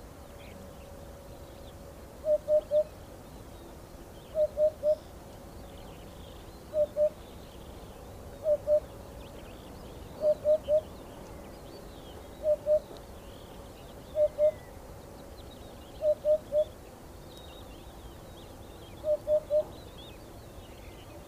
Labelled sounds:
Eurasian Hoopoe (Upupa epops)
- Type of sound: song